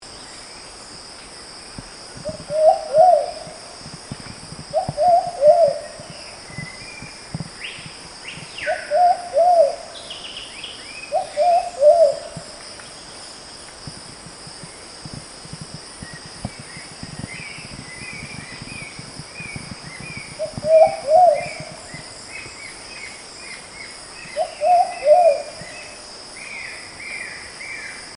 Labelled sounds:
Plumbeous Pigeon (Patagioenas plumbea)
- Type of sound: song
- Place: Cristalino Jungle Lodge, Alta Floresta, Mato Grosso, Brazil
- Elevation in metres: 260
- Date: 2018-08-22 16:30
- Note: About 70ft above in canopy of terra firme